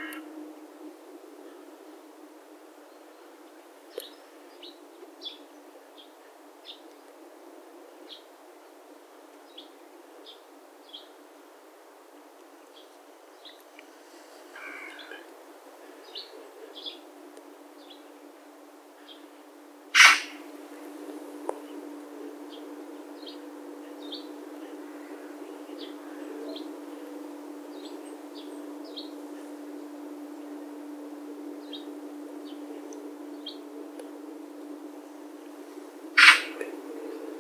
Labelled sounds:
Eurasian Magpie (Pica pica)
- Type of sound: call